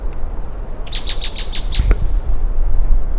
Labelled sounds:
Red-winged Blackbird (Agelaius phoeniceus)
- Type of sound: call
- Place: Michigan, Port Huron SGA, United States
- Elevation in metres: 200
- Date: 2008-03-20